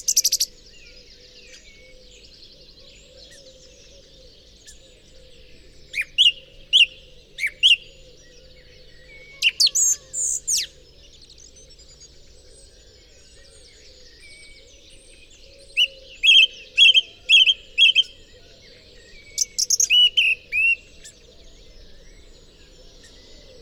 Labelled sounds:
Song Thrush (Turdus philomelos)
- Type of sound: song